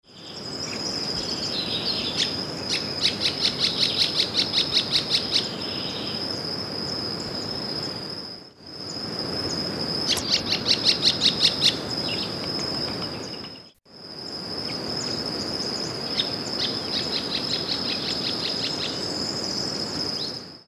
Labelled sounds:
Dot-fronted Woodpecker (Veniliornis frontalis)
- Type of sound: series of notes
- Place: Jujuy: PN Calilegua: Aguas Negras, Argentina
- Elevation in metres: 600
- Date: 2000-02-09 08:50
- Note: Tape ref. (A 383, 407, 424)